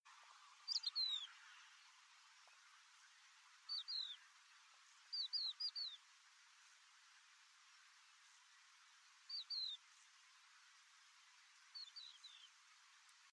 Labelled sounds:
Crested Lark (Galerida cristata)
- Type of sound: call
- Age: adult
- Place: Gundinci, Općina Gundinci, Brod-Posavina County, Croatia
- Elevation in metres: 80
- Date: 2021-09-25 10:00
- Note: 8 birds foraging; HPF